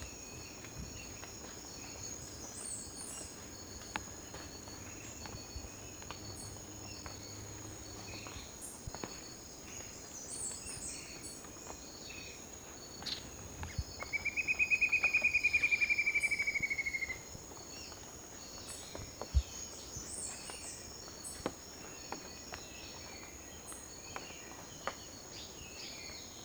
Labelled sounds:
Spot-crowned Antvireo (Dysithamnus puncticeps)